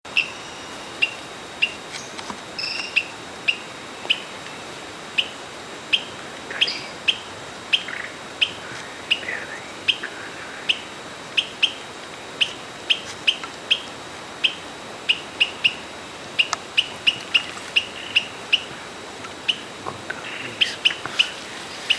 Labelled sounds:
Eared Pygmy Tyrant (Myiornis auricularis)
- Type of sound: call
- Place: Juiz de Fora, Minas Gerais, Brazil
- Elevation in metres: 700
- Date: 2012-07-22 08:30